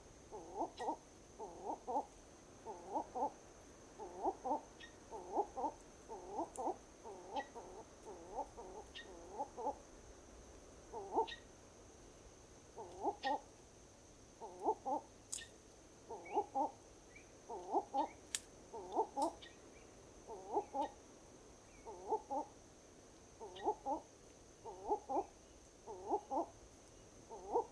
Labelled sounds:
Barking Owl (Ninox connivens)
- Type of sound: call
- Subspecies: peninsularis
- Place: Walmadany, (James Price Point) Shire of Broome, Western Australia, Australia
- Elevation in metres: 10
- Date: 2020-09-11 17:46